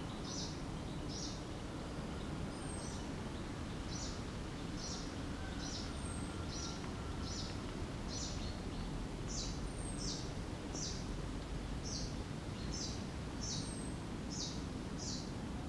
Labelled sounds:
Greenish Warbler (Phylloscopus trochiloides)
- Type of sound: call